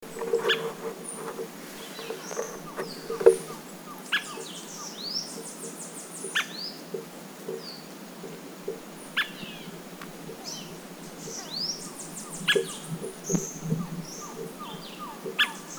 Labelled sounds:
White-winged Cotinga (Xipholena atropurpurea)
- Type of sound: call
- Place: RPPN Estação Veracel, Porto Seguro, Bahia, Brazil
- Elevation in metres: 90
- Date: 2015-08-22 07:00
- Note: FCF01499 - Fonoteca Casa da Floresta